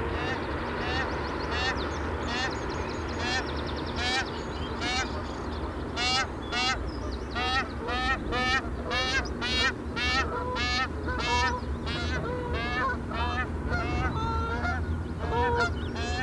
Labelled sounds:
Bar-headed Goose (Anser indicus)